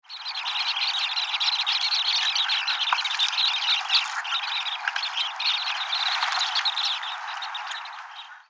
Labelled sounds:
Western Sandpiper (Calidris mauri)
- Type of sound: call
- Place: Sidney, Capital, British Columbia, Canada
- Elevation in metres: 10
- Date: 2014-08-24 09:30